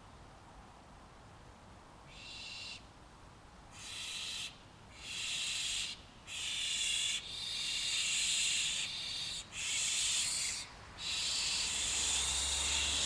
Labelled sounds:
Western Barn Owl (Tyto alba)